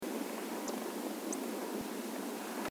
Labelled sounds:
Little Bunting (Emberiza pusilla)
- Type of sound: call
- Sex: male
- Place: base of mountains, Gobi Gurvan Saikhan, Umnugovi, Mongolia
- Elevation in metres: 2000
- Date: 2013-05-12 17:30